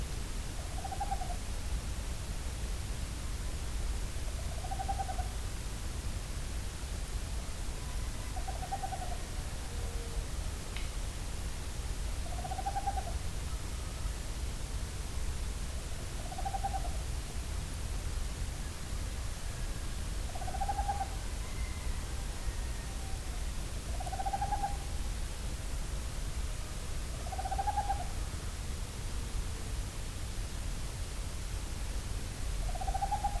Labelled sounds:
Tropical Screech Owl (Megascops choliba)
- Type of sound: song
- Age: adult
- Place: Sede campestre da ADUFG, Hidrolândia, Goiás, Brazil
- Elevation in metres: 750
- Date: 2023-06-30 5:10
- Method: in the hand